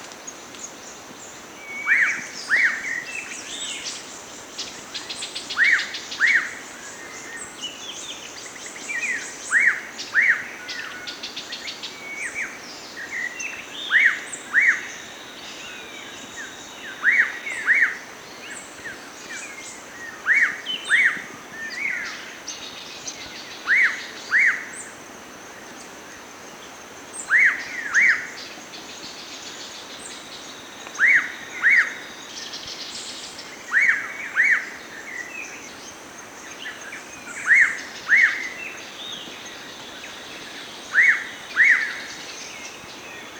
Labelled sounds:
Hooded Pitta (Pitta sordida)
- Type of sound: song